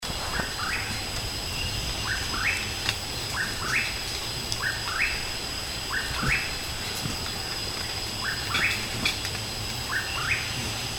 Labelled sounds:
Mexican Whip-poor-will (Antrostomus arizonae)
- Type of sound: song
- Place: Montaña de Isopo, Honduras
- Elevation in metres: 1400
- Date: 2013-09-17 18:00